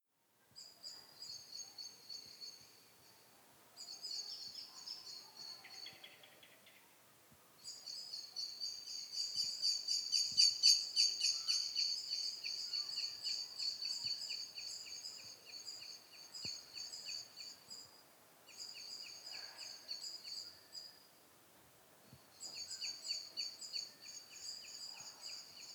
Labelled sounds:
Common Blackbird (Turdus merula)
- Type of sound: alarm call, flight call
- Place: Santa Maria, Mato Santo Espírito(near Tavira), Tavira, Faro, Portugal
- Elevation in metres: 30
- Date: 2020-03-31 18:59
- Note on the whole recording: Recorder: Zoom H1n External Microphone: BOYA BY-MM1 Editing: Audacity (High-pass filter 250Hz/6dB, sound normalized to -3dB)